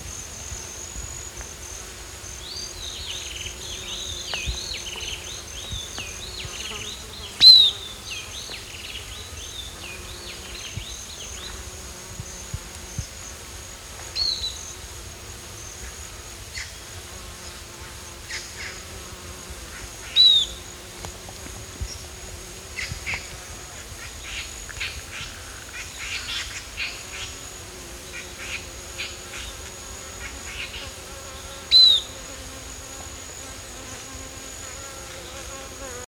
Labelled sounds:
Tumbes Pewee (Contopus punensis)
- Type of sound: call